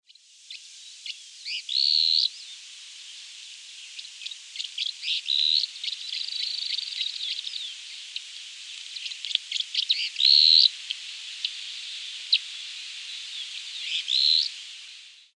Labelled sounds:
Yellow-billed Tit-Tyrant (Anairetes flavirostris)
- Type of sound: song
- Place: Ruinas de Quilmes, Tucuman, Argentina
- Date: 1995-01-06